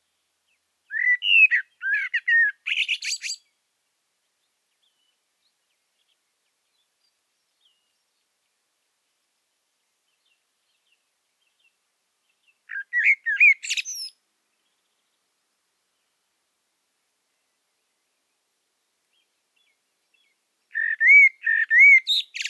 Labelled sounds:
Common Blackbird (Turdus merula)
- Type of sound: song